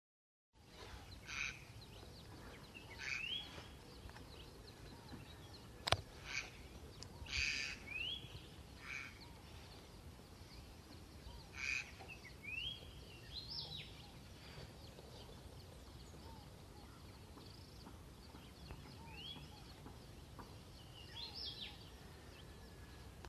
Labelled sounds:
White-throated Magpie-Jay (Calocitta formosa)
- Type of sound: call
- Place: San Patricio, Cihuatlán, Jalisco, Mexico
- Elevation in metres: 40
- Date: 2020-05-03 09:30